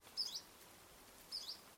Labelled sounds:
Hume's Leaf Warbler (Phylloscopus humei)
- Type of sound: call
- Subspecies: humei
- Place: Skärlöv, Öland, Sweden
- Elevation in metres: 10
- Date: 2017-10-12 12:00